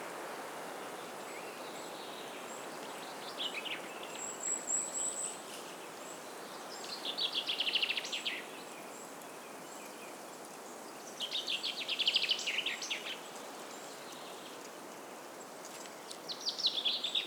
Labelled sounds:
Common Chaffinch (Fringilla coelebs)
- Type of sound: song